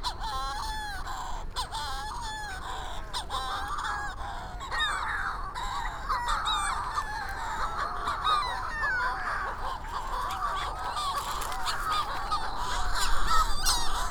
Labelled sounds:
Manx Shearwater (Puffinus puffinus)